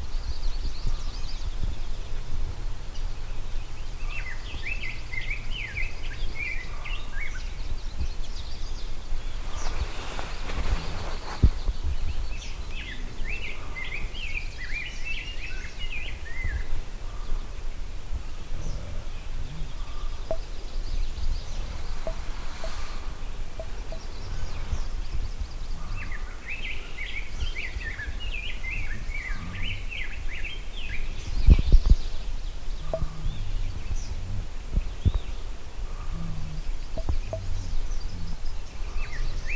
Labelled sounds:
Rose-breasted Grosbeak (Pheucticus ludovicianus)
- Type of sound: song